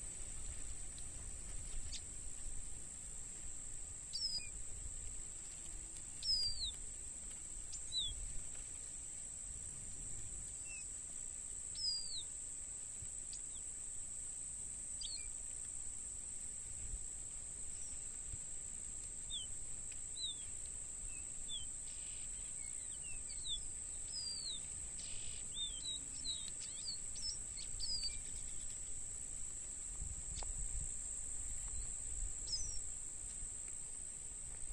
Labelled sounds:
Rufous-rumped Seedeater (Sporophila hypochroma)
- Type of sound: song